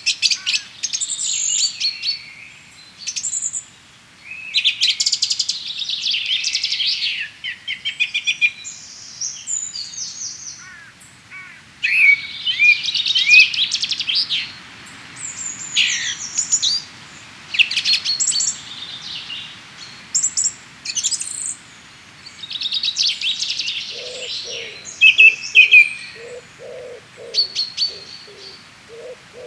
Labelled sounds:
Song Thrush (Turdus philomelos)
- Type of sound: song